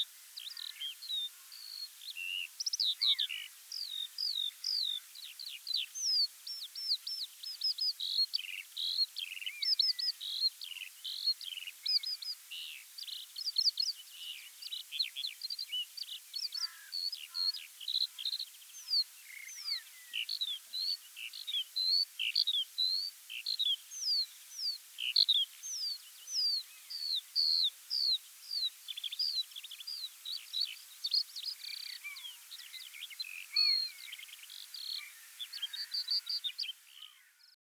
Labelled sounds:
Eurasian Skylark (Alauda arvensis)
- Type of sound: song